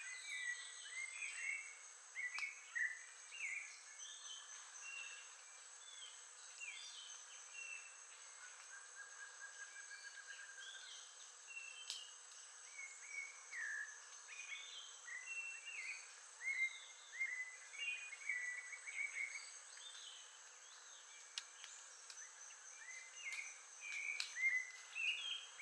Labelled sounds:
Hauxwell's Thrush (Turdus hauxwelli)